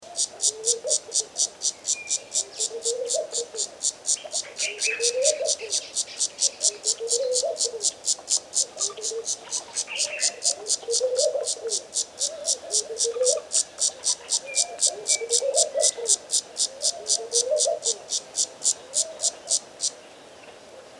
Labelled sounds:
Laughing Dove (Spilopelia senegalensis)
- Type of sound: song
- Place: Hoedspruit, South Africa
- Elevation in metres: 550
- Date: 2019-03-21 11:00
- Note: 2 doves displaying and calling